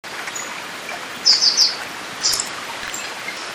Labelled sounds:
Streak-capped Antwren (Terenura maculata)
- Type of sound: song
- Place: Trilha dos Tucanos, Tapirai, São Paulo, Brazil
- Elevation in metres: 750
- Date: 2018-09-09 11:20